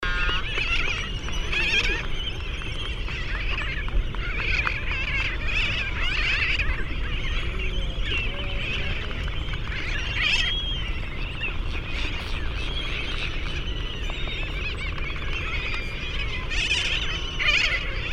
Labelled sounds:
Sooty Tern (Onychoprion fuscatus)
- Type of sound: call, flight call
- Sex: female, male
- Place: Eastern Island Midway Atoll, United States
- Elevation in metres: 10
- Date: 2012-03-14 09:20
- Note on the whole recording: Birds calling in flight ... very windy ... voices